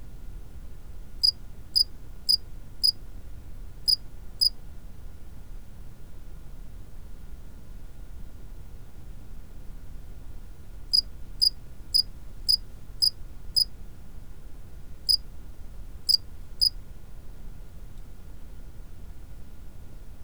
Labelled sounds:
Ectatoderus argentatus
- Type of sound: calling song
- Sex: male
- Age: adult
- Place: Nakhon Ratchasima, Khao Yai, Nam Tok Pakluai Mai (Orchid waterfall), Thailand
- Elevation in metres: 650
- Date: 1995-06-11 23:00
- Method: studio recording
- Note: Filename: 2533_2mo.wav; light: dark; tape no.: D32; filter: cut below 500 Hz; letztes m spaeter adult